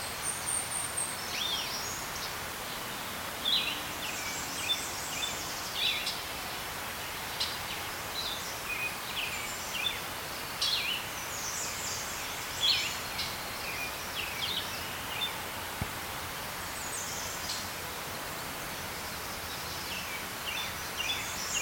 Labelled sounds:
Yellow-throated Vireo (Vireo flavifrons)
- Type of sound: song